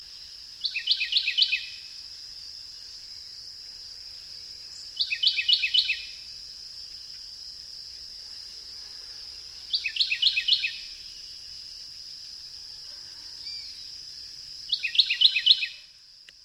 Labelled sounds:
Carolina Wren (Thryothorus ludovicianus)
- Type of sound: song
- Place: Camino al Parque la Estanzuela, Mexico
- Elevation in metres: 650
- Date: 2017-07-24 07:30